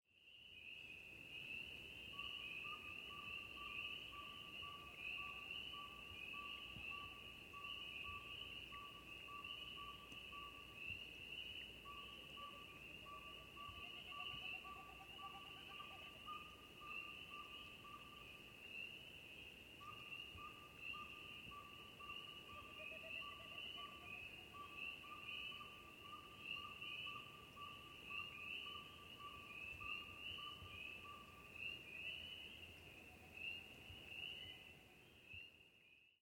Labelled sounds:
Northern Saw-whet Owl (Aegolius acadicus)
- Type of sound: song
- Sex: male
- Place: Saint-Marcellin (near Rimouski), Rimouski-Neigette, Québec, Canada
- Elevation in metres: 300
- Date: 2019-05-17 23:00